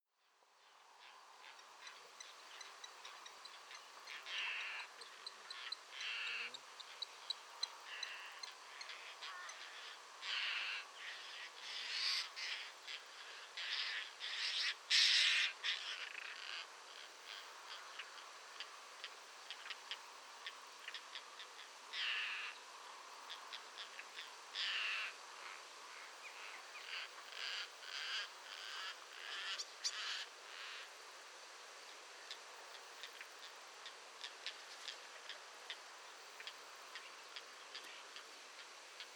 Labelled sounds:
European Roller (Coracias garrulus)
- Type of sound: call
- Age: adult
- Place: Tiszafüred, Tiszafüred District, Jász-Nagykun-Szolnok, Hungary
- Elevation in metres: 90
- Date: 2021-07-05 6:33